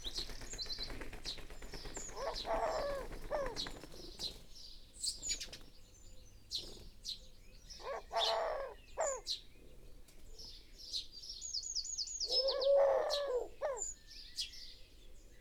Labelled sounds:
Eurasian Collared Dove (Streptopelia decaocto)